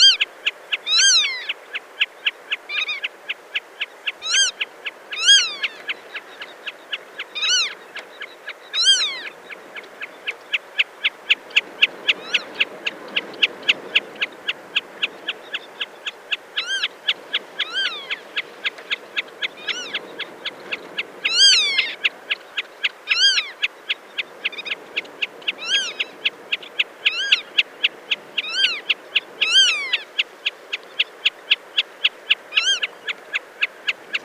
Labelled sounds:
Black-tailed Godwit (Limosa limosa)
- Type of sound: call